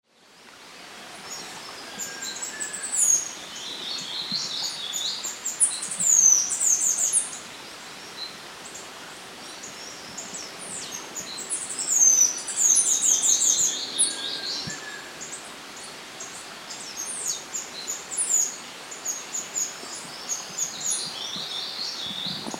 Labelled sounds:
Montane Woodcreeper (Lepidocolaptes lacrymiger)
- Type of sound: song
- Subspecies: aequatorialis
- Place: Parque Universitario (PUEAR), Universidad Nacional de Loja, Loja, Ecuador
- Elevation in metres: 2300
- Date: 2014-11-01 06:30